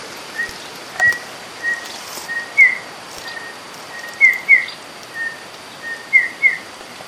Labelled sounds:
White-browed Antpitta (Hylopezus ochroleucus)
- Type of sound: song
- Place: Araripe, Ceara, Brazil
- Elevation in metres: 800
- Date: 2019-01-06 7:54